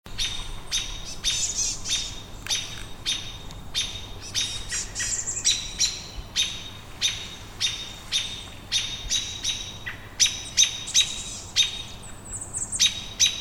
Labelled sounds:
Chestnut-backed Chickadee (Poecile rufescens)
- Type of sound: call
- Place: Royal Roads University, Colwood, Vancouver Island, BC, Canada
- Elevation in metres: 20
- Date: 2012-07-18 08:00